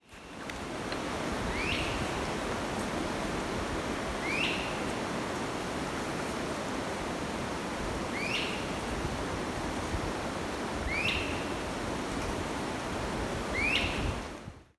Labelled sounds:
Great Crested Flycatcher (Myiarchus crinitus)
- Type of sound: call
- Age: adult
- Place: Corkscrew Swamp, Collier County, Florida, United States
- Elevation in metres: 10
- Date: 2020-01-10 9:00
- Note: natural vocalization 'reep' from the boardwalk